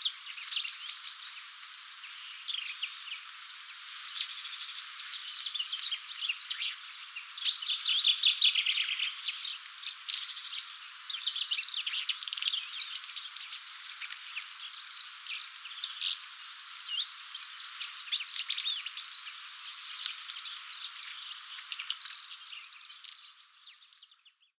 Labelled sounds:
Goldcrest (Regulus regulus)
- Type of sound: (Sub?)song